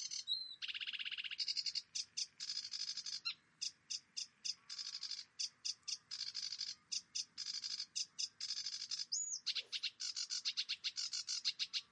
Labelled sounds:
Sedge Warbler (Acrocephalus schoenobaenus)
- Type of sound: song